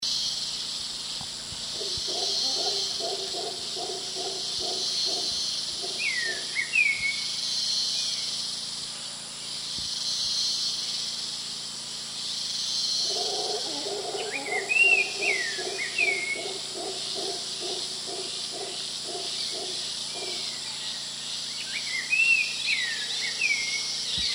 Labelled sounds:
Slate-colored Grosbeak (Saltator grossus)
- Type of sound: song
- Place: Refigio Bartola, Rio San Juan, Nicaragua
- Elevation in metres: 90
- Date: 2014-09-20 07:00